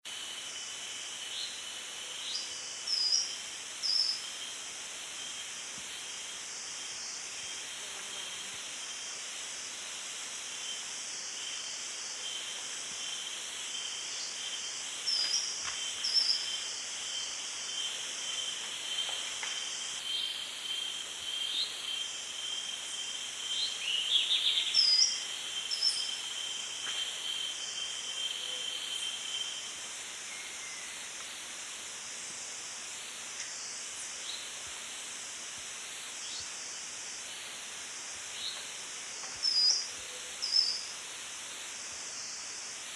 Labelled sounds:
Ochre-lored Flatbill (Tolmomyias flaviventris)
- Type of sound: song
- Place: Igarapé do Limão, Ilha do Curuá, Arquipélago do Bailique, Macapá, Amapá, Brazil
- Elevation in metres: 30
- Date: 1996-11-14 8:41
- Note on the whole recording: DCB 122-7a